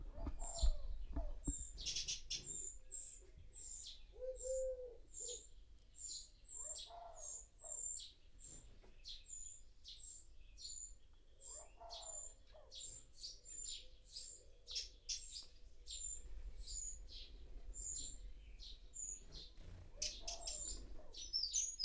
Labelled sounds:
Eurasian Wren (Troglodytes troglodytes)
- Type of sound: call
- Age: juvenile
- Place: Ryedale District (near Helperthorpe), North Yorkshire, England, United Kingdom
- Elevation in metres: 80
- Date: 2015-06-11 05:17
- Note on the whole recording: Juvenile wren calls ... not filtered ... parabolic ... adult calling and singing in background